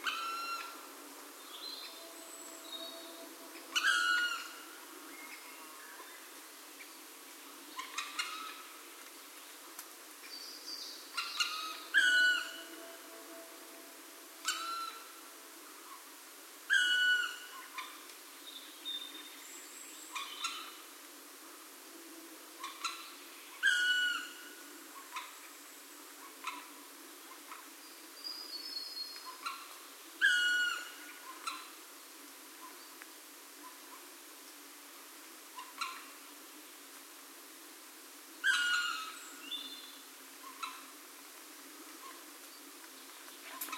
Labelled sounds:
Black Woodpecker (Dryocopus martius)
- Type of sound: call